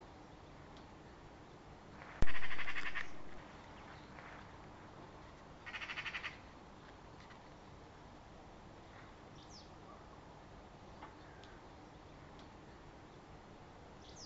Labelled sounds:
Eurasian Magpie (Pica pica)
- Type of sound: call
- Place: Novocheboksarsk, gorod Novocheboksarsk, Chuvashia, Russian Federation
- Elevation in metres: 60
- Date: 2013-08-23 06:30